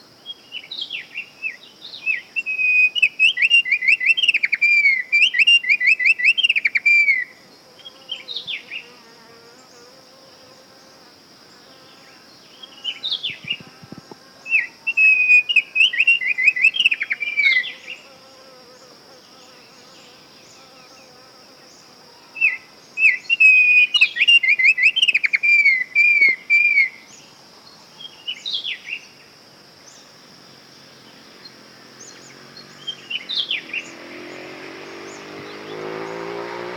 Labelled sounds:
Thick-billed Heleia (Heleia crassirostris)
- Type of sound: song
- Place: Kelimutu, Kabupaten Ende, Nusa Tenggara Timur, Indonesia
- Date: 1998-08-25